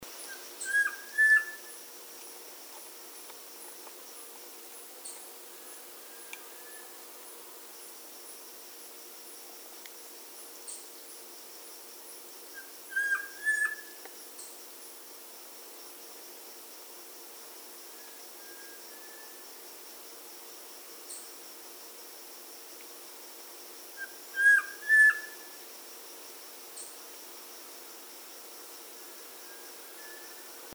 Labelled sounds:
Rusty-tinged Antpitta (Grallaria przewalskii)
- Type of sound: song
- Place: Camp Runamok, Bosque de Proteccion Alto Mayo, San Martin, Peru
- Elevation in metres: 1850
- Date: 2002-06-18 14:00
- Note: After whistled imitation from an unseen bird <2m of the ground in very dense understory on steep hillside with fruiting/dying Chusqueoid bamboo